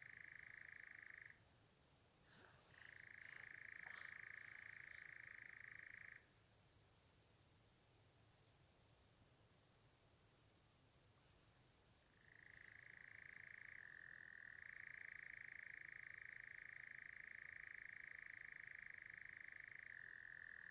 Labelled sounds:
European Nightjar (Caprimulgus europaeus)
- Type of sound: song